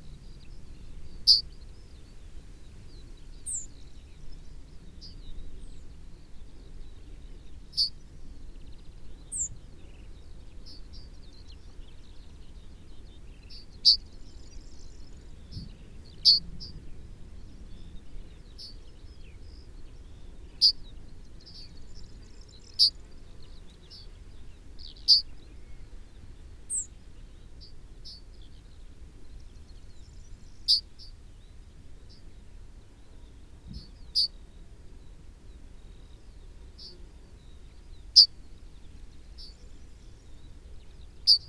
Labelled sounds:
Yellowhammer (Emberiza citrinella)
- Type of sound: call